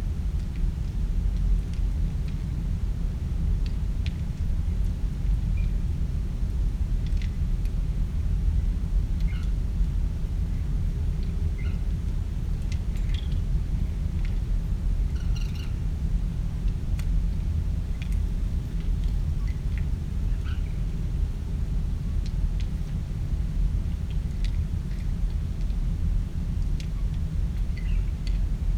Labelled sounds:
Black Turnstone (Arenaria melanocephala)
- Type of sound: conversational notes of feeding flock
- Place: Fields Landing, Humboldt County, California, United States
- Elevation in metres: 0
- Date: 2016-12-10 16:33